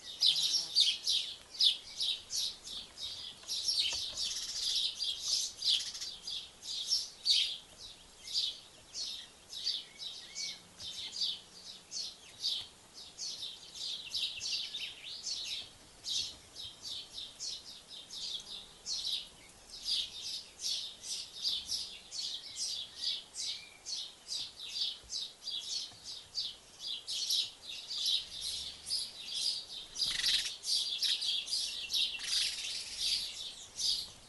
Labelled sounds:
House Sparrow (Passer domesticus)